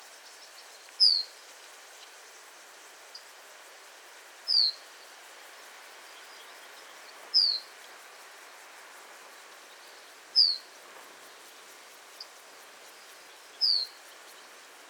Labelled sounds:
Pine Bunting (Emberiza leucocephalos)
- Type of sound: "plik" call, "tiu" call, flight call
- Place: Kabansky District, Buryatiya Republits, Russian Federation
- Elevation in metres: 460
- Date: 2019-06-23 05:00